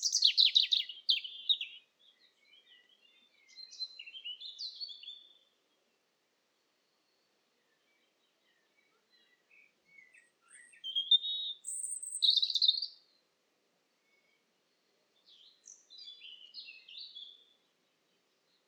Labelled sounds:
European Robin (Erithacus rubecula)
- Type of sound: song